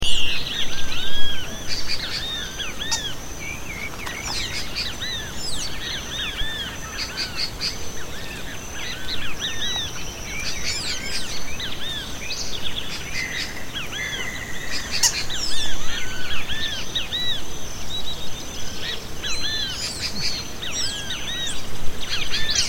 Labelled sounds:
Pale-breasted Thrush (Turdus leucomelas)
- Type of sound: ? call
- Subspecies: leucomelas
- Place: Paragominas, PA, Brazil, Bacia
- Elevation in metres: 245
- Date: 2010-10-08 06:20